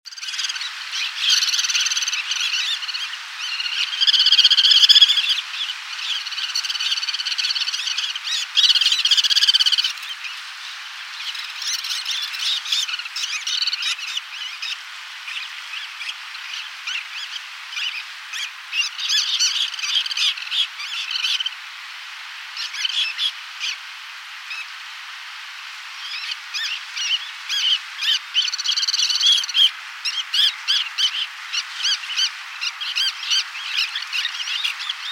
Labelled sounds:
Surfbird (Calidris virgata)
- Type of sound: call
- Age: adult
- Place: Seaside Cove, Clatsop County, Oregon, United States
- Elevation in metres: 0
- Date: 2019-02-25 13:55
- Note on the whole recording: Mixed flock with black turnstones and one rock sandpiper